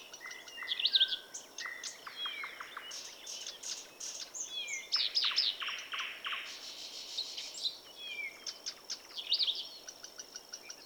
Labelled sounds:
Blyth's Reed Warbler (Acrocephalus dumetorum)